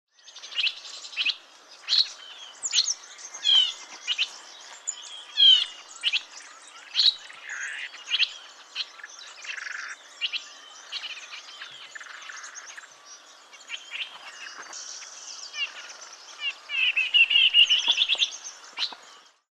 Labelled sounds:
Stripe-throated Yuhina (Yuhina gularis)